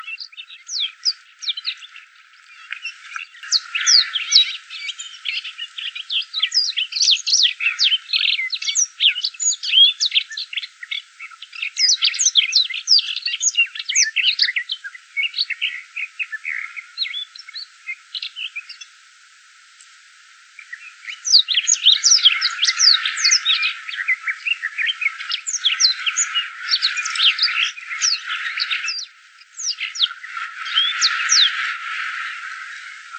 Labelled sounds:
Common Whitethroat (Curruca communis)
- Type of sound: song
- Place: Klerksdorp, Southern DC, North West, South Africa
- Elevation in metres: 1400
- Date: 2018-12-23 17:00
- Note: Bird singing in single tree in a largely open grassy area